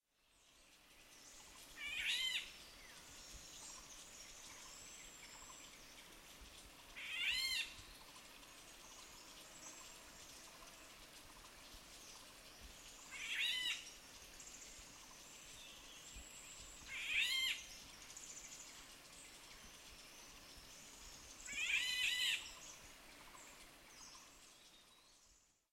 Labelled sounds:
Maroon Oriole (Oriolus traillii)
- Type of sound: call
- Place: track to Yay Ayekan reservoir, near Kalaw, Myanmar
- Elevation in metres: 1400
- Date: 2016-04-04 08:00
- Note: Cat-calling trees above trail. Seen briefly when flew